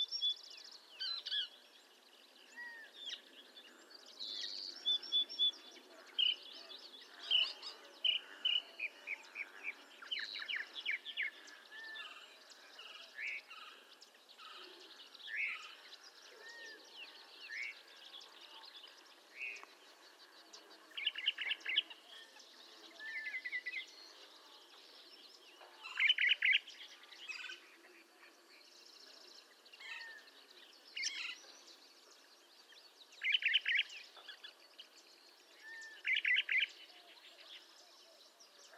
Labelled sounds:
Northern Mockingbird (Mimus polyglottos)
- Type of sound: song